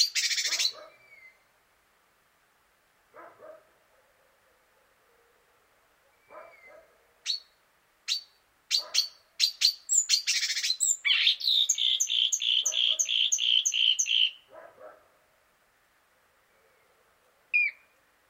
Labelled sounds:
Marsh Warbler (Acrocephalus palustris)
- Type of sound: song